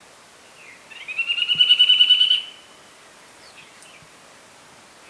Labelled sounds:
Mauritius Cuckooshrike (Lalage typica)
- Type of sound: song
- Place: Black River Gorges National Park, Savanne, Mauritius
- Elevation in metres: 550
- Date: 2014-11-12 12:30
- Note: Pishing used Zoom H2n (LoCut, 24/96) Audacity (Highpass filter set at 1000Hz/6dB ; amplification with peak at -6dB)